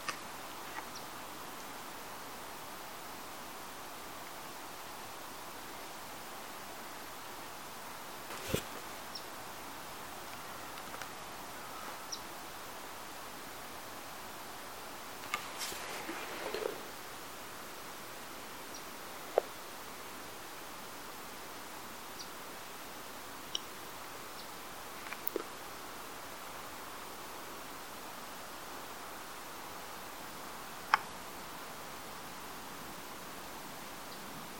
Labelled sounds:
Eastern Phoebe (Sayornis phoebe)
- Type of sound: call
- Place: Pulaski Memorial State Park, Providence, Rhode Island, United States
- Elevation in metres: 170
- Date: 2016-03-30 18:30
- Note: Recorded with Canon EOS Rebel T3i built-in mic. Amplified and noise-removed using Audacity. Habitat: Freshwater pond, bordered entirely by mixed coniferous/deciduous forest. Behavior: Typical tail-wagging, calling, and flycatching. Another phoebe close nearby. Conditions: Dusk, cool, partly cloudy